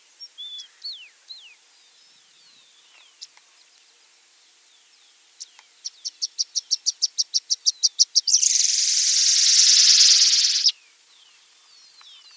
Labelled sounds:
Peruvian Pipit (Anthus peruvianus)